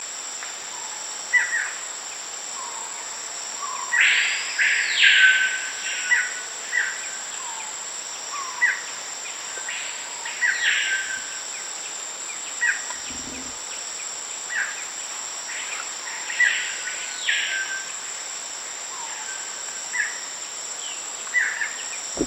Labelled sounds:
Mouse-colored Antshrike (Thamnophilus murinus)
- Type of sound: call
- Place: 'piste Armontabo', piste de Saut Maripa, Saint-Georges, French Guiana
- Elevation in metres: 90
- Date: 2019-01-26 11:00